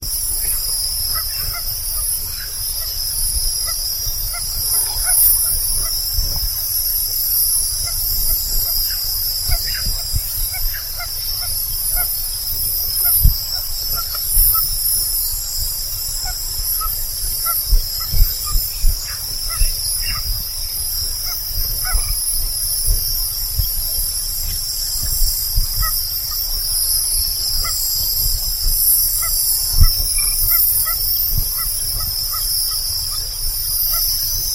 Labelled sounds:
Bronze-winged Courser (Rhinoptilus chalcopterus)
- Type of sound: call
- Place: Brits, Bojanala, North West, South Africa
- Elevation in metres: 1000
- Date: 2014-11-30 13:40
- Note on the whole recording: Adults calling softly to chicks